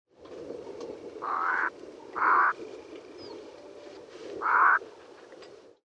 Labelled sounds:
Cape Crow (Corvus capensis)
- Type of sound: call
- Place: Dullstroom area, Mpumalanga, South Africa
- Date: 2013-02-14 16:00